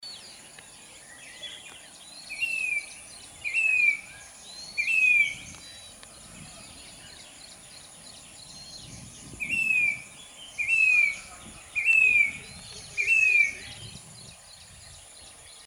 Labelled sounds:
Grey-bellied Cuckoo (Cacomantis passerinus)
- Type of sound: call, song
- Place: Pale-Velsao, Goa, India
- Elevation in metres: 10
- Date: 2020-06-14 08:00